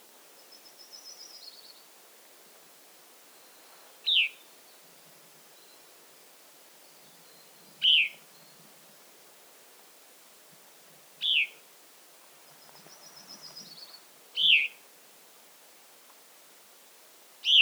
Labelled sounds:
Bicknell's Thrush (Catharus bicknelli)
- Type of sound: call